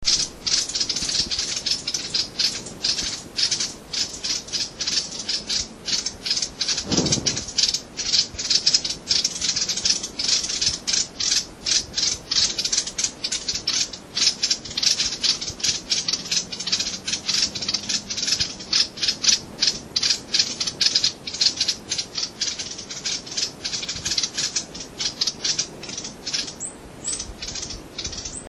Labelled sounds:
Peruvian Wren (Cinnycerthia peruana)
- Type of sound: call
- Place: Paty Trail, Huanuco, Peru
- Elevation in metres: 2460
- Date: 2006-06-04 13:38